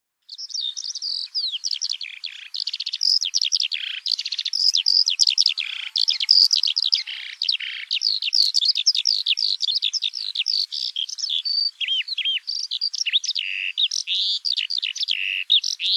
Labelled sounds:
Eurasian Skylark (Alauda arvensis)
- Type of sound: song
- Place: Coastal meadows near Põgari-Sassi, Estonia
- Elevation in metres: 0
- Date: 2018-05-30 09:54
- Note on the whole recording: Recorded from webcam coastal meadows Põgari-Sassi, Estonia